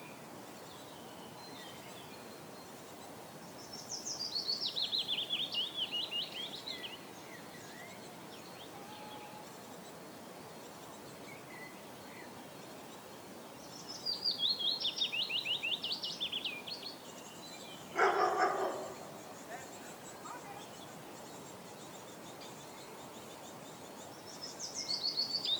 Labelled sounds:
Willow Warbler (Phylloscopus trochilus)
- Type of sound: song